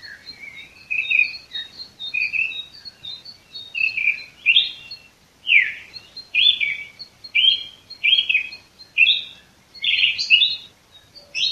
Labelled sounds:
Song Thrush (Turdus philomelos)